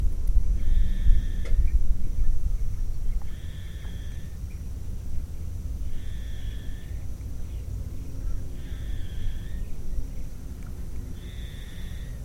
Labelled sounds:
Ocellated Crake (Micropygia schomburgkii)
- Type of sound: song
- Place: Moju, Para, Brazil
- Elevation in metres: 10
- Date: 2013-11-18 08:00
- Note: in campina